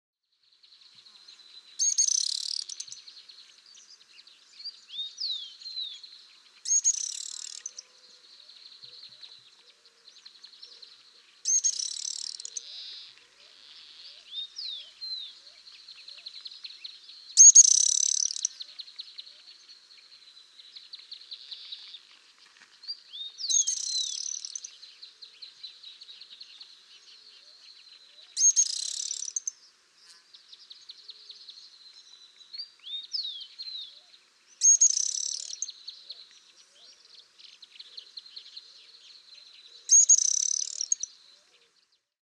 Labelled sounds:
Tufted Tit-Spinetail (Leptasthenura platensis)
- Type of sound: song
- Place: North of Cafayate, Salta, Argentina
- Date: 2013-10-14 10:00